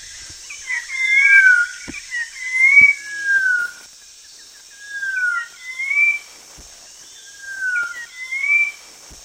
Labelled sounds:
Dark-throated Oriole (Oriolus xanthonotus)
- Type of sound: call, song
- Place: Borneo Rainforest Lodge, Danum Valley, Sabah, Borneo, Malaysia
- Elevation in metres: 170
- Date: 2015-04-14 08:30